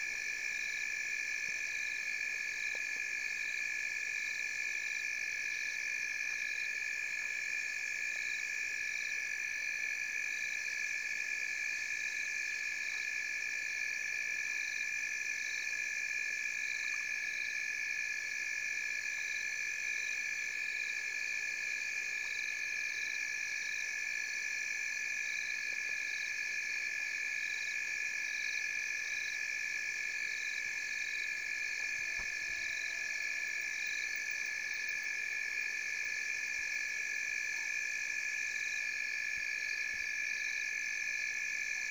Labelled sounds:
African mole cricket (Gryllotalpa africana)
- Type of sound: calling song
- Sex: male
- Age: adult
- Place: (Andalucia), Doñana National park, surroundings Palacio de Doñana, 2014-05-12, Spain
- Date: 2014-05-12 00:24
- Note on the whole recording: more species in background